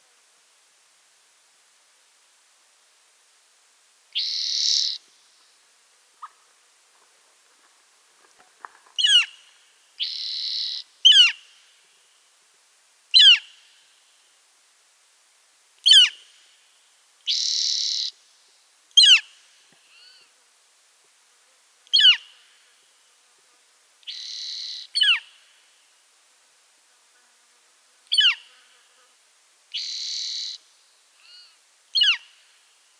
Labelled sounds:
Spotted Towhee (Pipilo maculatus)
- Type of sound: song